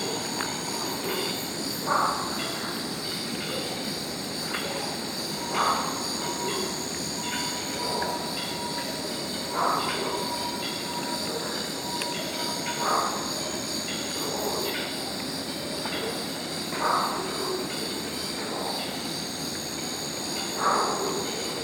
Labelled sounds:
Hylarana mortenseni
- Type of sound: advertisement call